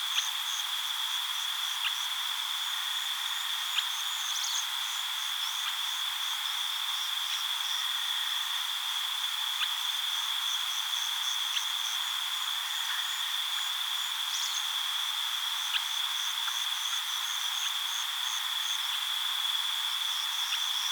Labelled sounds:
African Goshawk (Accipiter tachiro)
- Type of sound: call
- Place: Banda-cottage, forest edge, agricultur landscape, Mafwemiro forest, Mpwapwa, Dodoma Region, Tanzania
- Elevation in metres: 1864
- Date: 2019-06-17 18:32